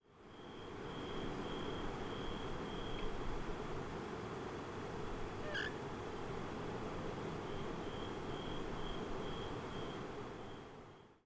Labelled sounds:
Western Swamphen (Porphyrio porphyrio)
- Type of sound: nocturnal flight call
- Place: Benicàssim, Castelló, Comunidad Valenciana, Spain
- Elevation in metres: 10
- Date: 2021-09-15 03:30